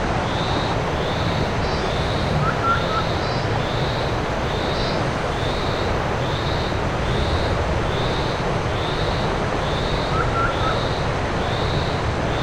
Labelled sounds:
Streak-breasted Scimitar Babbler (Pomatorhinus ruficollis)
- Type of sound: call
- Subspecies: stridulus
- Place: Jiuliushan NR, Jiangxi, China
- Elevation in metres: 400
- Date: 2017-05-03 10:30